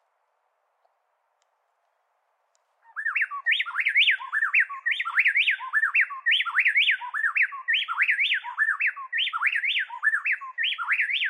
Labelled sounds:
Plain-tailed Wren (Pheugopedius euophrys)
- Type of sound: duet
- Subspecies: longipes
- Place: Cuyuja (near Mospa), Quijos, Napo, Ecuador
- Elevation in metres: 2800
- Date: 2016-02-01 08:00